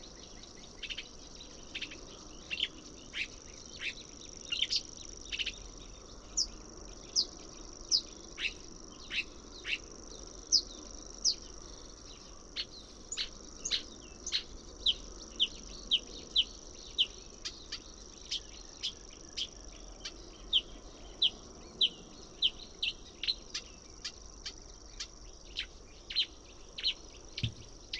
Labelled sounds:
Marsh Warbler (Acrocephalus palustris)
- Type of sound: aberrant, song
- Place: Kapellån, Linköping Municipality, Östergötlands län, Sweden
- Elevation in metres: 70
- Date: 2022-06-06 02:00
- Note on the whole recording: A deviant very slow singing Marsh warbler. Same bird as XC729642